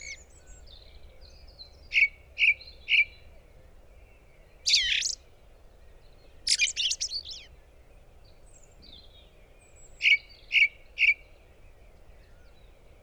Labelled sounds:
Ring Ouzel (Turdus torquatus)
- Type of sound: song